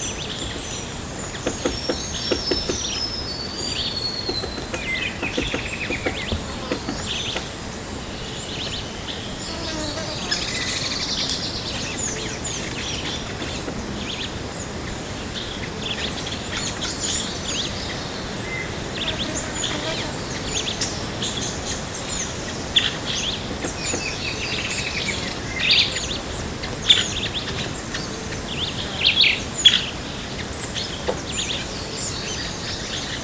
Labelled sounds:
White-spotted Woodpecker (Veniliornis spilogaster)
- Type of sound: call, drumming, song
- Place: PP Urugua-i, Misiones, Argentina
- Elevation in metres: 320
- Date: 2018-12-02 11:30